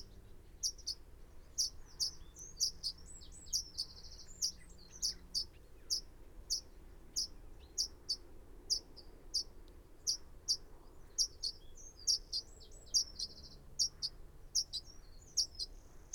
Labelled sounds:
Yellowhammer (Emberiza citrinella)
- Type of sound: call